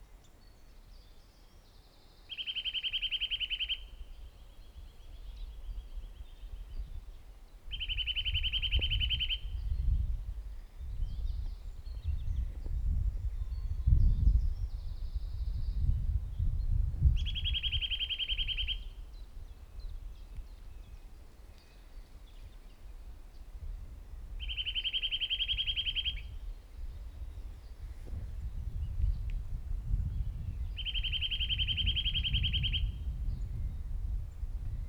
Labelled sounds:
Eurasian Nuthatch (Sitta europaea)
- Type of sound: song
- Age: adult
- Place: Gmina Żmigród (near Żmigród), Powiat trzebnicki, Dolnośląskie, Poland
- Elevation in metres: 90
- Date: 2020-03-27 14:00
- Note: Large old park close to Barycz river. Recorder Zoom H1. No edit